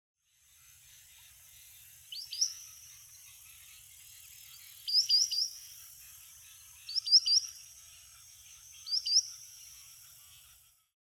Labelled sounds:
Solitary Sandpiper (Tringa solitaria)
- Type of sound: flight call
- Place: Viera Wetlands, Florida, United States
- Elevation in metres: 10
- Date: 2013-08-25 08:06